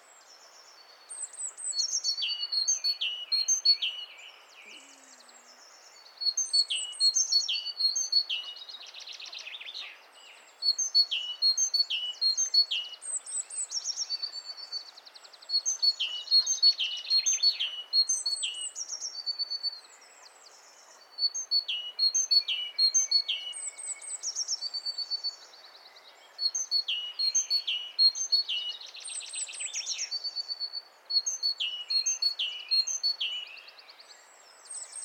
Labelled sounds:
Great Tit (Parus major)
- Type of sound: song